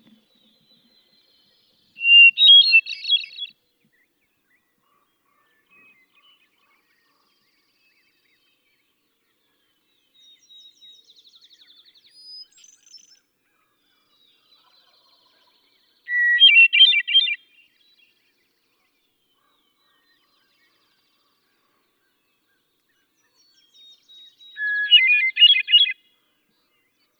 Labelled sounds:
Hermit Thrush (Catharus guttatus)
- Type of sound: song